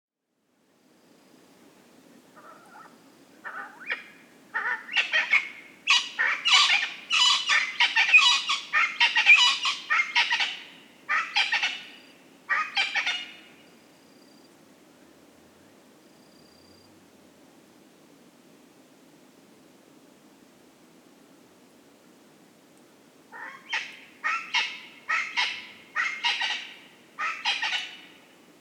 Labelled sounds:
Natal Spurfowl (Pternistis natalensis)
- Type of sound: song
- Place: Makhado Local Municipality (near Louis Trichardt), Vhembe District Municipality, Limpopo, South Africa
- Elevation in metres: 1100
- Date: 2023-09-02 03:00